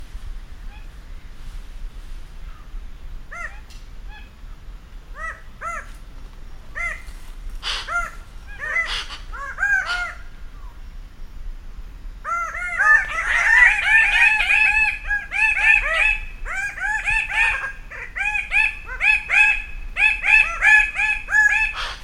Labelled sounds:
Red Bird-of-paradise (Paradisaea rubra)
- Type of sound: call
- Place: Waigeo Selatan, Kabupaten Raja Ampat, Papua Barat, Indonesia
- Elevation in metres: 410
- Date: 2019-09-03 06:00